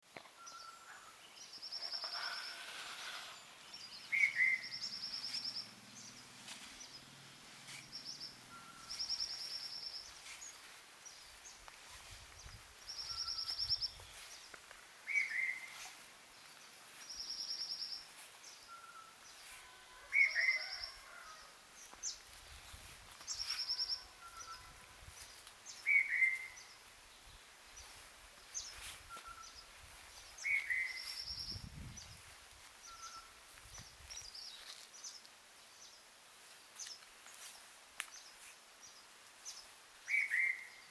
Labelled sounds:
Streak-breasted Scimitar Babbler (Pomatorhinus ruficollis)
- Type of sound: call
- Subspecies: bakeri
- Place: Mindat, Chin State, Myanmar
- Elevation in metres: 2000
- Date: 2017-01-11 09:30
- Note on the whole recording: Familiar two-note wu-wee call in the foreground. It was sitting mid-level in 7 to 8 meter high bushes